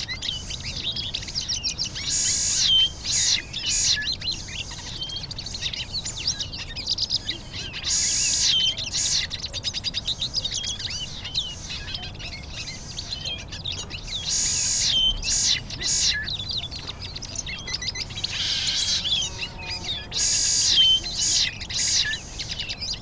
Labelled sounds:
Mourning Sierra Finch (Rhopospina fruticeti)
- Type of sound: song